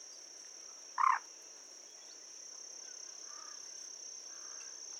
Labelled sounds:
Common Moorhen (Gallinula chloropus)
- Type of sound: advertisement call
- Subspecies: chloropus
- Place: Mai Po Nature Reserve, New Territories, Hong Kong, China
- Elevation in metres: 5
- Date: 2021-11-12 11:00
- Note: Reed marsh and mangrove, open water. Normalised, 8dB NR, 12dB HP 600Hz